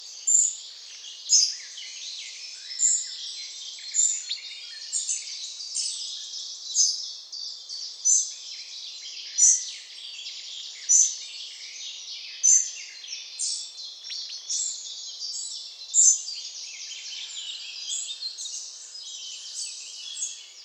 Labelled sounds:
Spotted Flycatcher (Muscicapa striata)
- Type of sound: song
- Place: Ville-d'Avray, Hauts-de-Seine, Île-de-France, France
- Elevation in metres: 130
- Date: 2020-05-06 07:00